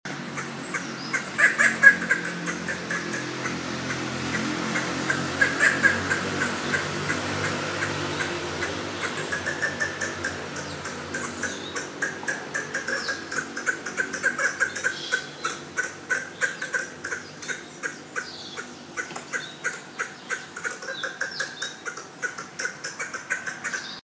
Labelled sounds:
Andean Motmot (Momotus aequatorialis)
- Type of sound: call, song
- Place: Medellín, Medellín, Antioquia, Colombia
- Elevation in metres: 1700
- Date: 2015-12-12 09:00